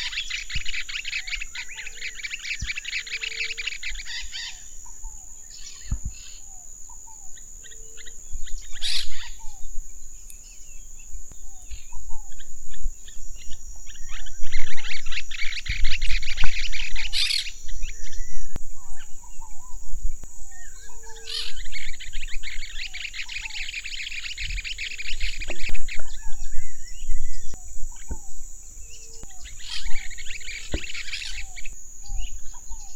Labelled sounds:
Yellow Tyrannulet (Capsiempis flaveola)
- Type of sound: song